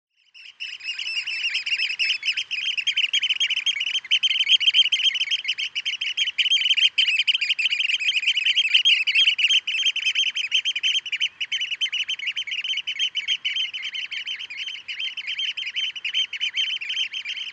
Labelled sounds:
Eurasian Oystercatcher (Haematopus ostralegus)
- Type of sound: song
- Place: Nummer Een, Zeeland, Netherlands
- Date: 2011-04-09